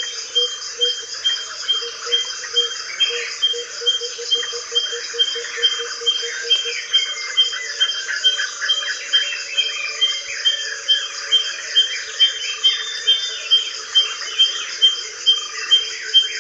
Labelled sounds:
West African Wattle-eye (Platysteira hormophora)
- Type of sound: song